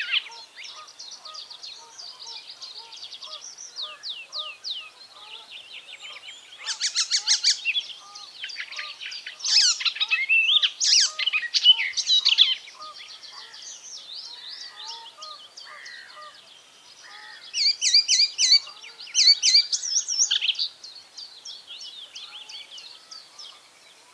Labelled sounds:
Icterine Warbler (Hippolais icterina)
- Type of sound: song